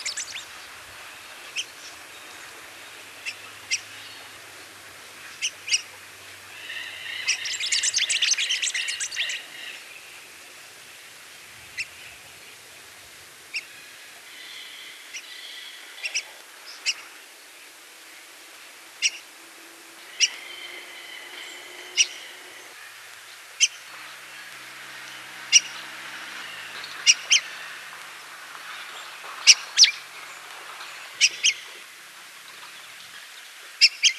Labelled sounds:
Diuca Finch (Diuca diuca)
- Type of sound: call